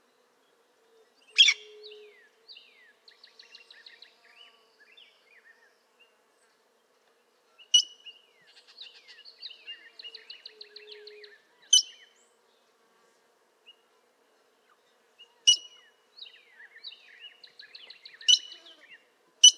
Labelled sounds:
Streak-backed Oriole (Icterus pustulatus)